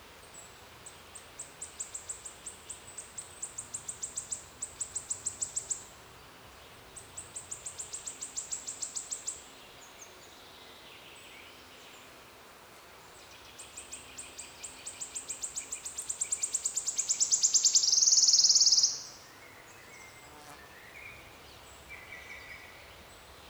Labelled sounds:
Wood Warbler (Phylloscopus sibilatrix)
- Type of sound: song